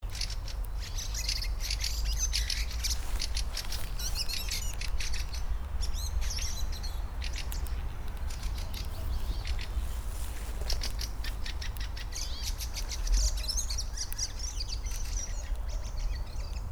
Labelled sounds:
Fieldfare (Turdus pilaris)
- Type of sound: song
- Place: Noyabrsk, Gorod Noyabr'sk, Yamalo-Nenetskiy, Russian Federation
- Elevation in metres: 100
- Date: 2018-06-03 11:30